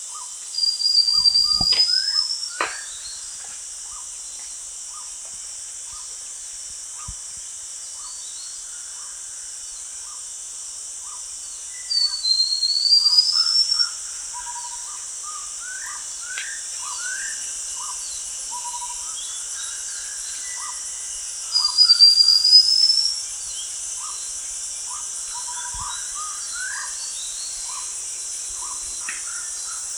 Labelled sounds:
Grey-throated Babbler (Stachyris nigriceps)